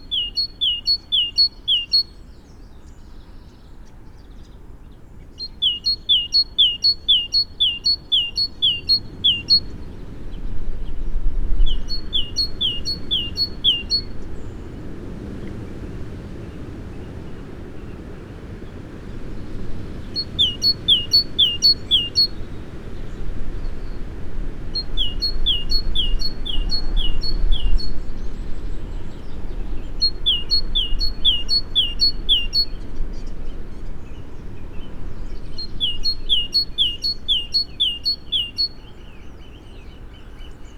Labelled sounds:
Great Tit (Parus major)
- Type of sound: song